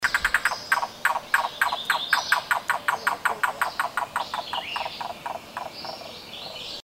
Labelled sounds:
Yellow-billed Cuckoo (Coccyzus americanus)
- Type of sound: song
- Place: Cross Mountain, Norris, Tenessee, United States
- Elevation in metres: 700
- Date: 2012-04-29
- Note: from a very cooperative bird, first lured in with playback, that we spent about 45 minutes taking pictures and from time to time it would sing or call